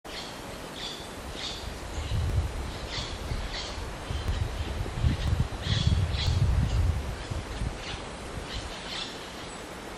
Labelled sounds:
Plum-crowned Parrot (Pionus tumultuosus)
- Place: Pillahuata, Manu Road, Peru
- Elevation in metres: 2530
- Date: 2006-04-27 9:30